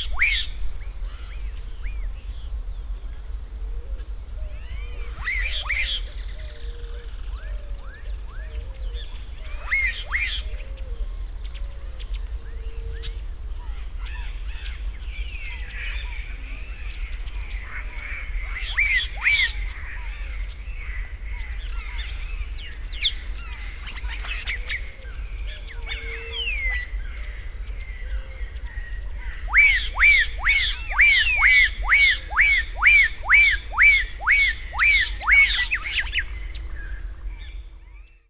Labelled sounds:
Black-capped Donacobius (Donacobius atricapilla)
- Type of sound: call